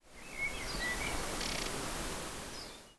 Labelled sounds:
Spectacled Warbler (Curruca conspicillata)
- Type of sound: call
- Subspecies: orbitalis
- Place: Madeira, Portugal
- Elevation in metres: 1600
- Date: 2016-04-28 16:25